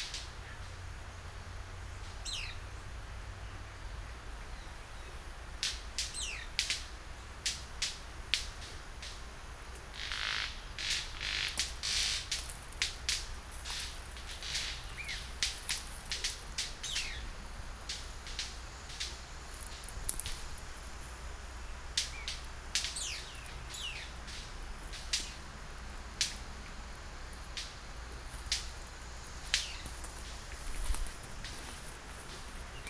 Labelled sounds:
Golden-collared Manakin (Manacus vitellinus)